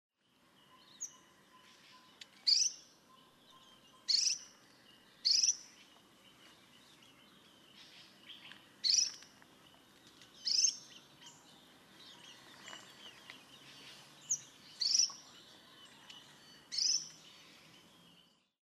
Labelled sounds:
Collared Sunbird (Hedydipna collaris)